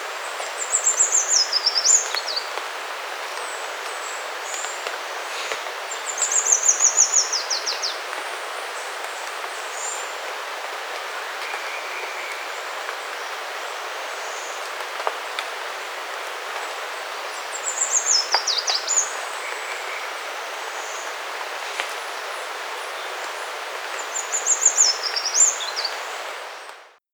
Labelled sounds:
Choco Vireo (Vireo masteri)
- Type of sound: song
- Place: Amagusa Reserve Pichincha, Ecuador
- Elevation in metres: 1300
- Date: 2017-09-25 07:00
- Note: same ind. as XC387696